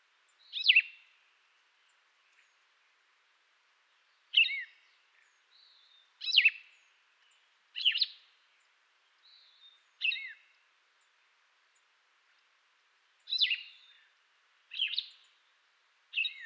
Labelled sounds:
Plumbeous Vireo (Vireo plumbeus)
- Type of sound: song